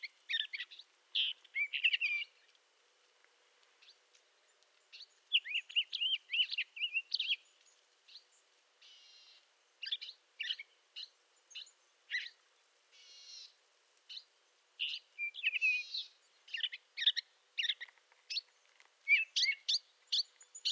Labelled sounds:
Crissal Thrasher (Toxostoma crissale)
- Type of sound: song